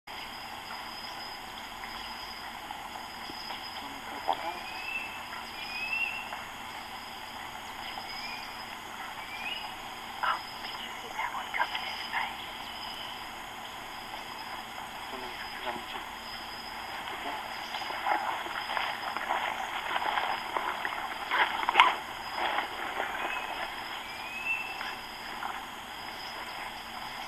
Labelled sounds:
Semiplumbeous Hawk (Leucopternis semiplumbeus)
- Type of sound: call
- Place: Rio Canande Reserve, Esmeraldas, along Votrosa Road, Ecuador
- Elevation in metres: 500
- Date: 2006-12-11
- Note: Plumbeous Hawk recorded day before. Unable to follow up with any DemiSemi or HemiDemiSemiplumbeous Hawks